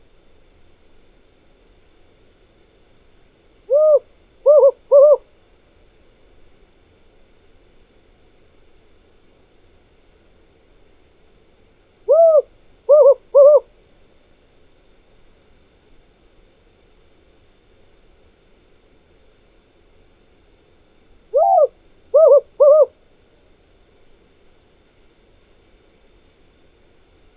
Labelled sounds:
Desert Owl (Strix hadorami)
- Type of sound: song
- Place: Dhofar Governorate, Oman
- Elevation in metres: 40
- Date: 2018-11-17 23:10